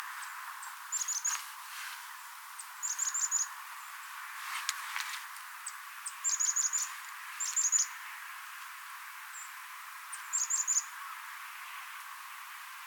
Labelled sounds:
Black-capped Chickadee (Poecile atricapillus)
- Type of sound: flight call
- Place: Sandy Hook, Monmouth Co., NJ, United States
- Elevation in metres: 0
- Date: 2022-01-28 08:00